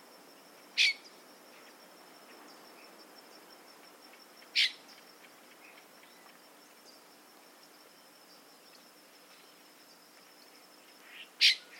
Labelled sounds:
Grey Thrasher (Toxostoma cinereum)
- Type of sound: call